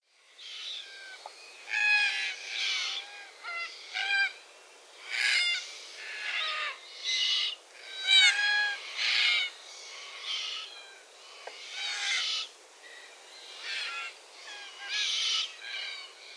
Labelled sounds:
Red-tailed Black Cockatoo (Calyptorhynchus banksii)
- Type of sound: call, flight call
- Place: Lakefield NP, Queensland, Australia
- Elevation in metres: 30
- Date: 2013-07-27 14:00
- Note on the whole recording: A group of > 100 birds in Lakefield NP. Recording was modified slightly: high pass filtering (< 400 Hz), some noise removal, amplifying